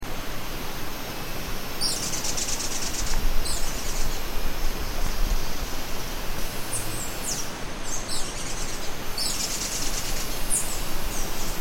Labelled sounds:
Bronze-tailed Plumeleteer (Chalybura urochrysia)
- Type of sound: alarm call
- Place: Altos del Maria, Panama
- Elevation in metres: 800
- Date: 2010-12-01 08:30
- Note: Aggressive calls, long interval deleted